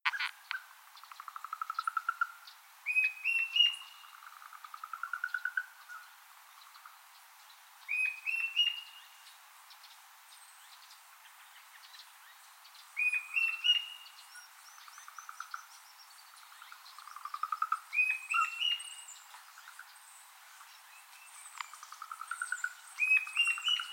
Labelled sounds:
Brown-banded Antpitta (Grallaria milleri)
- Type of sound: song
- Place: Cajamarca, Tolima, Colombia
- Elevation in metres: 2900
- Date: 2013-03-23 17:45